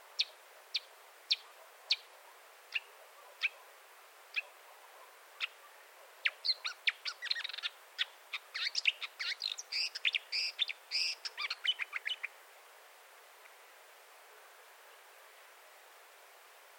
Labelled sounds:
Marsh Warbler (Acrocephalus palustris)
- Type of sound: song